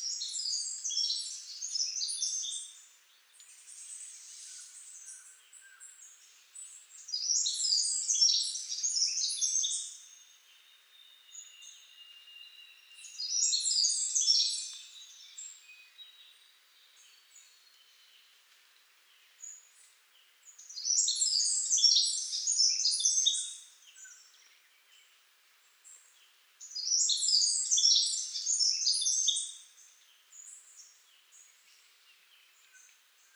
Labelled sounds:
Rufous-browed Wren (Troglodytes rufociliatus)
- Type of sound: song